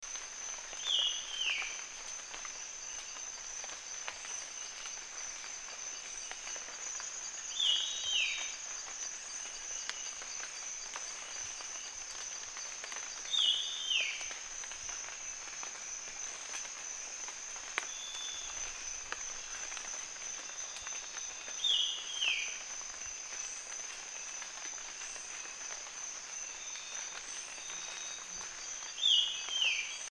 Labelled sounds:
Ringed Antpipit (Corythopis torquatus)
- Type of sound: song
- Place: Carauari, State of Amazonas, Brazil
- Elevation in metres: 110
- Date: 2019-08-26 08:00
- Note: Habitat: terra firme